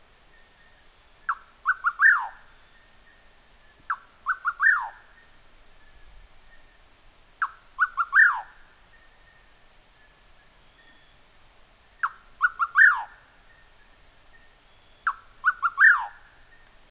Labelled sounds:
Rufous Nightjar (Antrostomus rufus)
- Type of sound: song